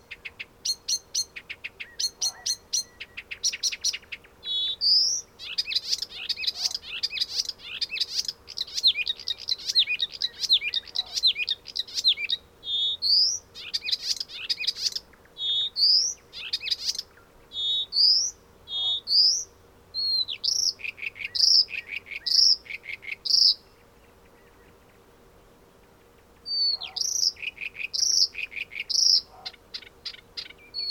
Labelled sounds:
Blyth's Reed Warbler (Acrocephalus dumetorum)
- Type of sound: song